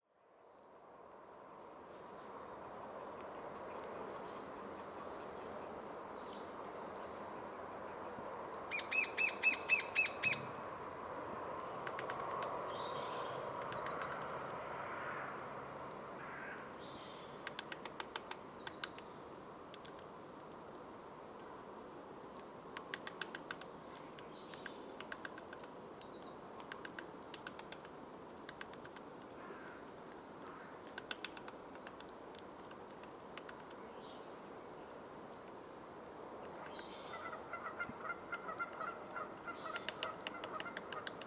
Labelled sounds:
Lesser Spotted Woodpecker (Dryobates minor)
- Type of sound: song
- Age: adult
- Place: Huddinge, Stockholm Municipality, Stockholms län, Sweden
- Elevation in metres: 20
- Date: 2022-03-19 07:30
- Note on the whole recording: Displaying on breeding territory